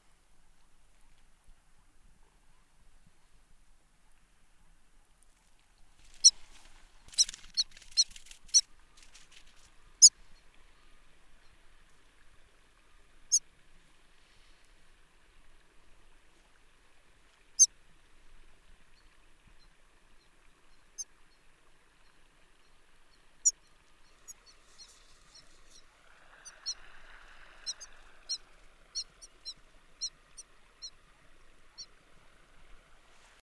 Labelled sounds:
White-winged Diuca Finch (Diuca speculifera)
- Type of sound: call